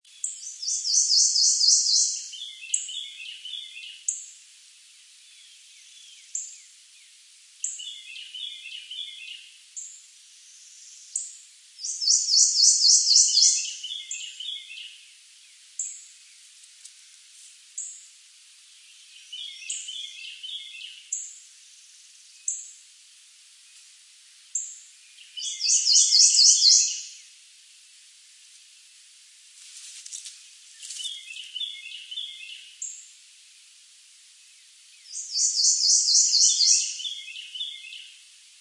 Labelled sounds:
Prothonotary Warbler (Protonotaria citrea)
- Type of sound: song
- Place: Century, Escambia County, Florida, United States
- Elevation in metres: 10
- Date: 2016-05-09 08:00
- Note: Natural recording. Floodplain forest vegetation. Low frequencies removed